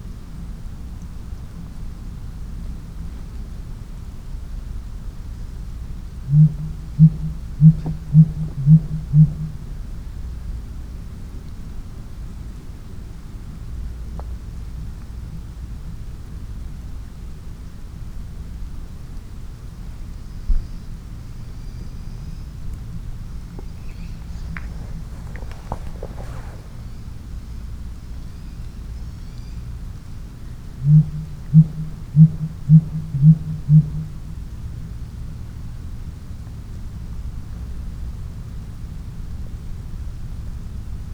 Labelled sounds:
Sooty Grouse (Dendragapus fuliginosus)
- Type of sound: song